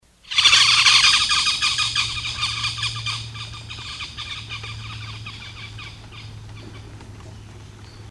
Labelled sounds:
Ochre-marked Parakeet (Pyrrhura cruentata)
- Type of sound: flight call
- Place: Reserva Biológica de Sooretama, ES, Brazil
- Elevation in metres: 60
- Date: 1999-04-28 07:15
- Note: humid lowland forest edge - flock of 8-10 birds taking flight